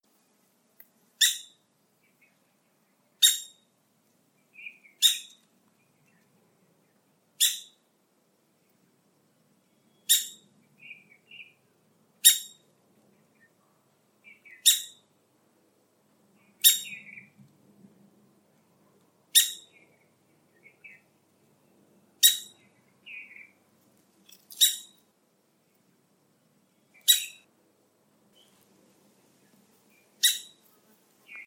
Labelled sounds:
Streak-throated Woodpecker (Picus xanthopygaeus)
- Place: Badai, North 24 Parganas, West Bengal, India
- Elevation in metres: 0
- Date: 2020-03-12 16:30